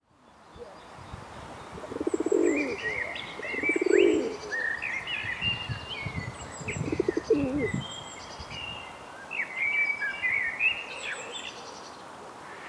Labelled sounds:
Rock Dove (Columba livia)
- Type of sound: call
- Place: Coombe Country park, Coventry, Warwickshire, England, United Kingdom
- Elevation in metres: 80
- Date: 2021-05-04 16:57
- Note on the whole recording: The birds are audible also grazing on the grass